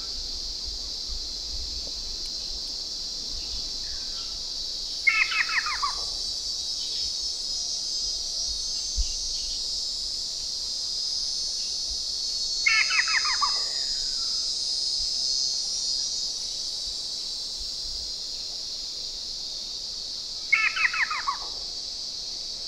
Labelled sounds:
Giant Coua (Coua gigas)
- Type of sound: song